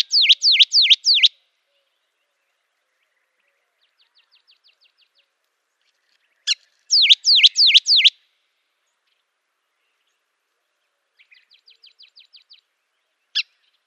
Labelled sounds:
Canyon Towhee (Melozone fusca)